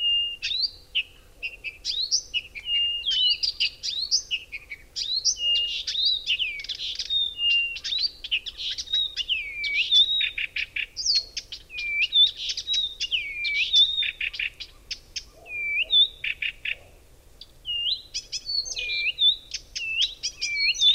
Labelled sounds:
Blyth's Reed Warbler (Acrocephalus dumetorum)